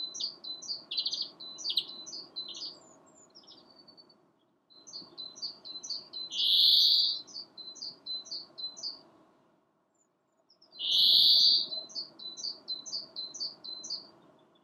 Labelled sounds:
European Greenfinch (Chloris chloris)
- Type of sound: song